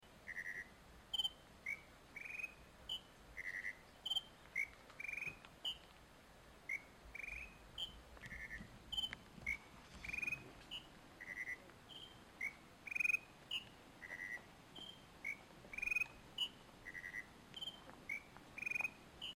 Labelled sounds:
White-bellied Whipbird (Psophodes leucogaster)
- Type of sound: call
- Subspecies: lashmari
- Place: Flinders Chase National Park (near Flinders Chase), South Australia, Australia
- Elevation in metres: 30
- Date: 2014-01-23 11:00
- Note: A bird calling from dense scrub in the afternoon